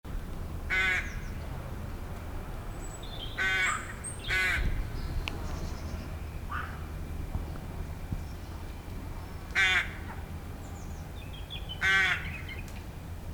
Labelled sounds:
Rook (Corvus frugilegus)
- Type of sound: call
- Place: Riehen, Basel-Stadt, Basel-Stadt, Switzerland
- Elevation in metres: 300
- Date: 2021-03-01 09:29